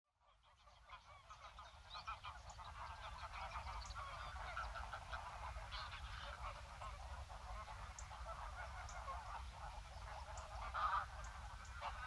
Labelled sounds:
Greylag Goose (Anser anser)
- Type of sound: call, flight call
- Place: centro de visitantes José Antonio Valverde, aznalcázar, sevilla, andalucía, Spain
- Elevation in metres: 0
- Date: 2018-11-28
- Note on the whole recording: Gran bandada de gansos pastando y moviéndose en una pradera natural de vegetación marismeña. Se concentran allí porque el año es seco y la laguna artificial del centro de visitantes José Antonio Valverde es de los únicos puntos con agua donde estas aves pueden bañarse y beber adecuadamente